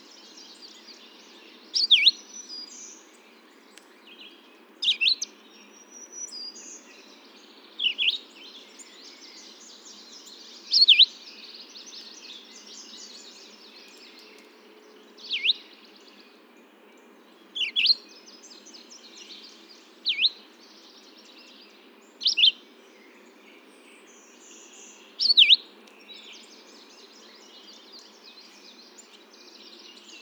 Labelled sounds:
Philadelphia Vireo (Vireo philadelphicus)